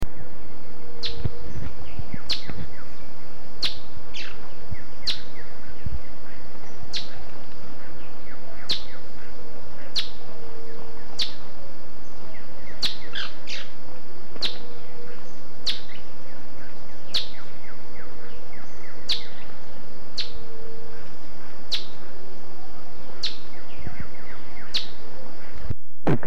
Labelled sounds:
Ruby-crowned Tanager (Tachyphonus coronatus)
- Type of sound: Call
- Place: Reserva Ecológica de Guapiaçu, RJ, Brazil
- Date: 2007-05-07 8:40